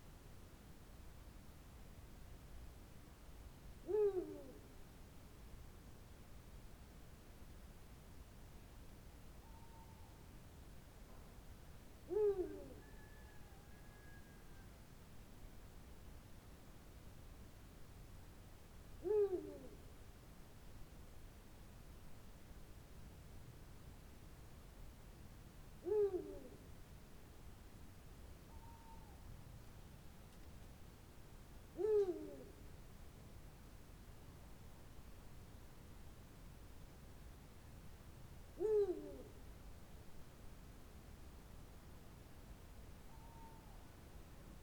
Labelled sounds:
Eurasian Eagle-Owl (Bubo bubo)
- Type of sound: song